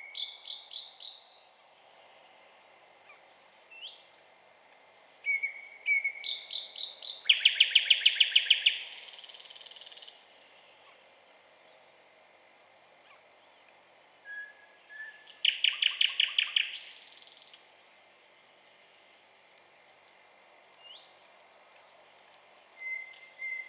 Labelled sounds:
Thrush Nightingale (Luscinia luscinia)
- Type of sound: song